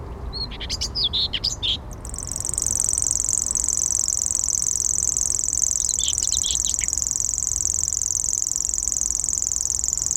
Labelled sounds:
Common Grasshopper Warbler (Locustella naevia)
- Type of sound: song